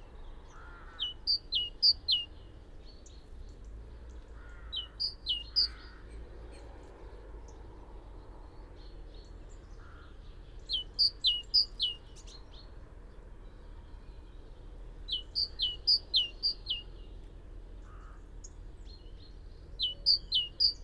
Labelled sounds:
Great Tit (Parus major)
- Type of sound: call